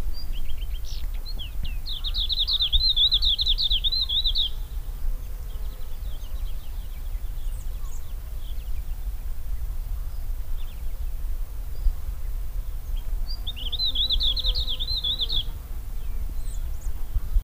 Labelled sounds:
Forest White-eye (Zosterops stenocricotus)
- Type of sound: song